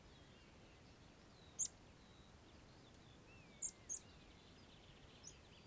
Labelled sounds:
Meadow Pipit (Anthus pratensis)
- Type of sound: flight call
- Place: Gmina Góra (near Radosław), górowski, Dolnośląskie, Poland
- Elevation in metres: 80
- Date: 2021-04-04 07:30
- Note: Large meadow complex in small river valley. Recorder Zoom H1N. No edit